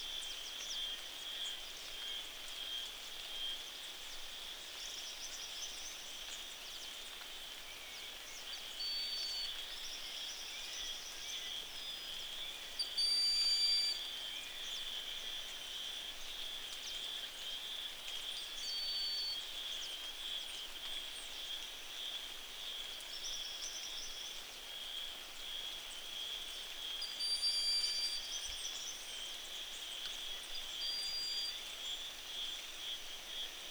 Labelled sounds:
Broad-winged Hawk (Buteo platypterus)
- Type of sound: call